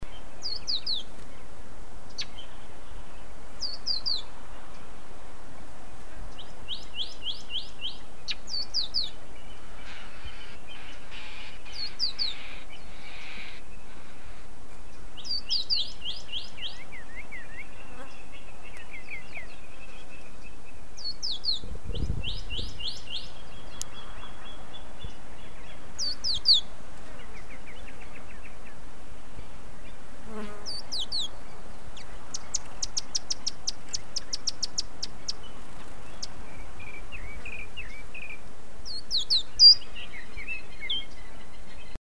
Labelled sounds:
Verdin (Auriparus flaviceps)
- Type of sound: call, song
- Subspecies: lamprocephalus
- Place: El Centenario, near La Pza, Baja Sur, Mexico
- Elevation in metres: 10
- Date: 2007-03-21 07:30